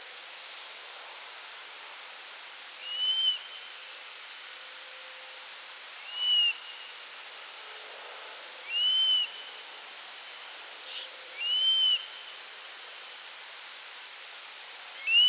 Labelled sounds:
Eurasian Stone-curlew (Burhinus oedicnemus)